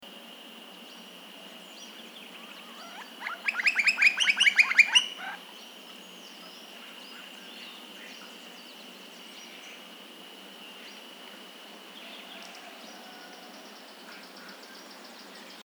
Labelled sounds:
Campo Flicker (Colaptes campestris)
- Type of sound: duet, song
- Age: adult
- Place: Reserva Ecológica dos Petroleiros, Tinguá, Nova Iguaçu, RJ, Brazil
- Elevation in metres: 80
- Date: 2016-09-04 12:00
- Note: Two individuals foraging together, possibly a couple